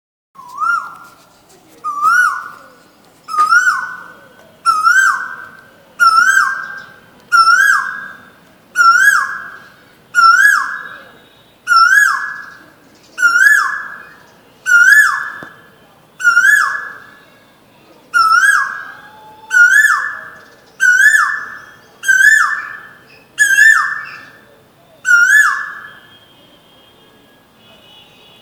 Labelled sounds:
Asian Koel (Eudynamys scolopaceus)
- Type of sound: call
- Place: Noida, Gautam Buddh Nagar, Uttar Pradesh, India
- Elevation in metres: 200
- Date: 2016-05-03 10:30
- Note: No modification, the Indian Cuckoo makes an appearance in the hot summer months and prefers to nestle in large trees. The male is jet black while the female is spotted ash grey/brown